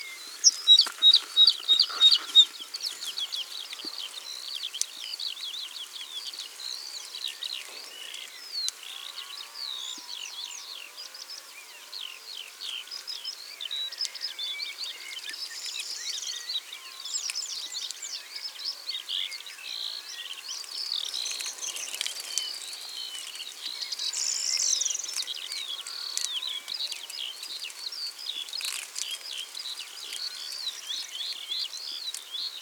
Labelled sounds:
Bluethroat (Luscinia svecica)
- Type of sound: song
- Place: Les Fosses, Deux-Sèvres, Nouvelle-Aquitaine, France
- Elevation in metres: 60
- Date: 2019-05-05 09:00